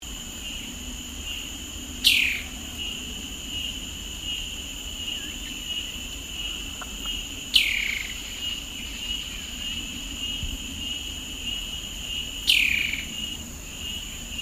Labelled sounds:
Spot-backed Antshrike (Hypoedaleus guttatus)
- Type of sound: call
- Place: Sendero Macuco, Parque Nacional Iguazú, Misiones, Argentina
- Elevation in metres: 190
- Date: 2016-12-21 13:00
- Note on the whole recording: Foraging about 30ft up in mid story. Amplified with Audacity